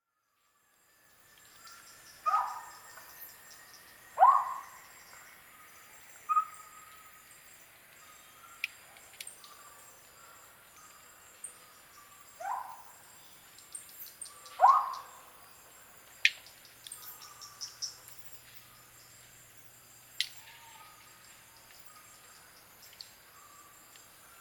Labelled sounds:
Sunda Scops Owl (Otus lempiji)
- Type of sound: song
- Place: Rainforest Discovery Centre, Sandakan, Sabah, Malaysia
- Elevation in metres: 50
- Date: 2015-07-21 19:30